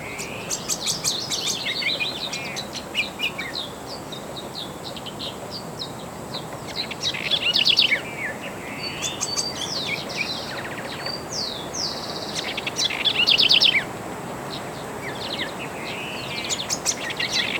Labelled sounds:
Blue-grey Saltator (Saltator coerulescens)